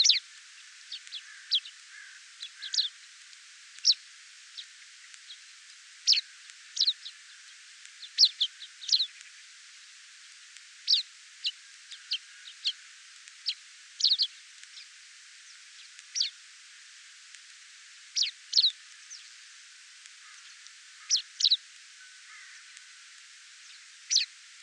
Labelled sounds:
Tawny Pipit (Anthus campestris)